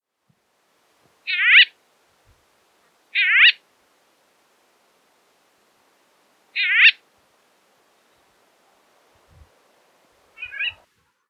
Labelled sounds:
White-fronted Bee-eater (Merops bullockoides)
- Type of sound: call
- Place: Klerksdorp, Southern DC, North West, South Africa
- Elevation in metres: 1400
- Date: 2019-06-09 15:30